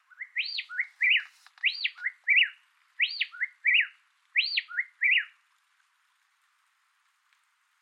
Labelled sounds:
Plain-tailed Wren (Pheugopedius euophrys)
- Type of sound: song
- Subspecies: longipes
- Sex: female
- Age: adult
- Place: Zuña (Zuñac) (near Tambillo), Morona, Morona-Santiago, Ecuador
- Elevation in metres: 2800
- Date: 2016-10-31 07:00
- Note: playback of female provided by E. Fortune; response from a single individual near Laguna Atillo